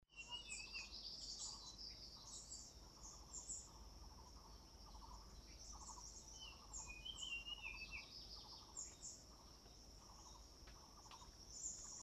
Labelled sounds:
Pale Blue Flycatcher (Cyornis unicolor)
- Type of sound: song
- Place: Tashiding, West Sikkim, India
- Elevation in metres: 1400
- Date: 2017-05-29 07:55